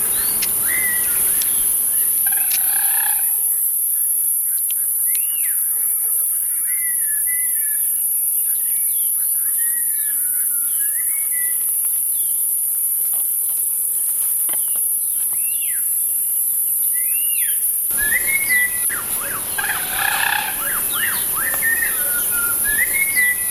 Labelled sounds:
African Broadbill (Smithornis capensis)
- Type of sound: call
- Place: Makhado, Far North, Limpopo, South Africa
- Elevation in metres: 1300
- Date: 2015-12-13 11:30
- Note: A single bird heard calling from a branch and jumping off and spinning around in a circle before landing on the same spot again. It calls twice in this sound clip with the Red-capped Robin-chat whistling throughout the clip in the background